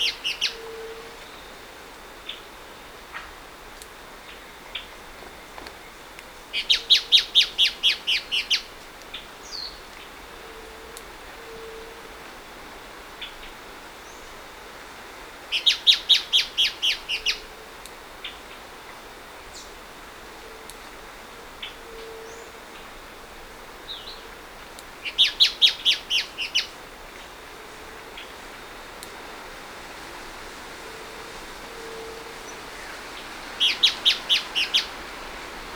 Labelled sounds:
Fuscous Flycatcher (Cnemotriccus fuscatus)
- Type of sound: song